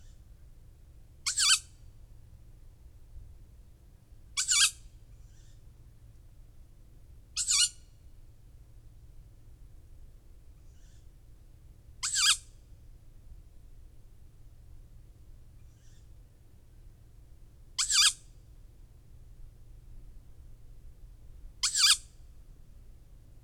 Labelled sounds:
Tawny Owl (Strix aluco)
- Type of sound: call
- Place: Ryedale District (near Helperthorpe), North Yorkshire, England, United Kingdom
- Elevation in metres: 80
- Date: 2012-07-20 22:51